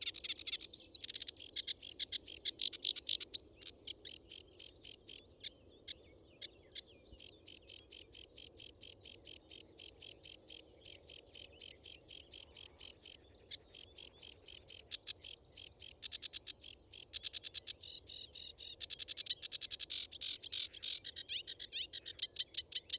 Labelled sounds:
Sedge Warbler (Acrocephalus schoenobaenus)
- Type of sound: song